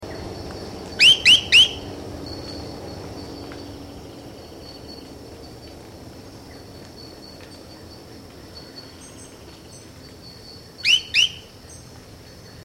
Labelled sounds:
Stripe-necked Tody-Tyrant (Hemitriccus striaticollis)
- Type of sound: call
- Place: N of Esplanada, Bahia, Brazil
- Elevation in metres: 150
- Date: 2005-10-11 5:20